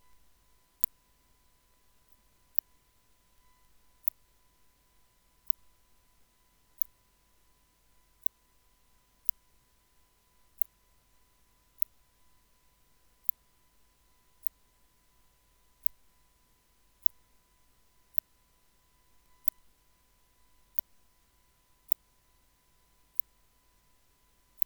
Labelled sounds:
Long-tailed Speckled Bush-cricket (Leptophyes laticauda)